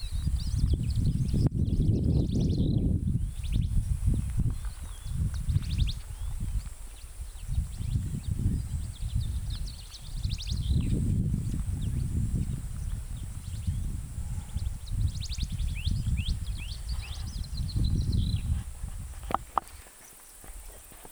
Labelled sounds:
Cape Grassbird (Sphenoeacus afer)
- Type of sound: call